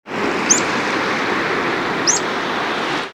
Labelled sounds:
European Rock Pipit (Anthus petrosus)
- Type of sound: flight call
- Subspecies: littoralis
- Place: Brùra, Cataibh, Na Gaidhealtachd, Na h-Alba, United Kingdom
- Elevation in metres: 10
- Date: 2021-03-28 09:00
- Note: Flight calls of a migrant Scandinavian Rock Pipit ssp litoralis identified by pink breast colour, large creamy supercilium, grey crown colour and white outer tail feather